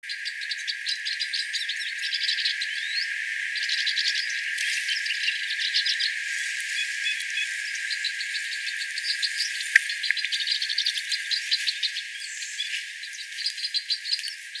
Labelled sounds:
Two-barred Crossbill (Loxia leucoptera)
- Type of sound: call, song
- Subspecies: bifasciata
- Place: Cheboksary, gorod Cheboksary, Chuvash Republic, Russian Federation
- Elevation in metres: 110
- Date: 2014-04-24 11:30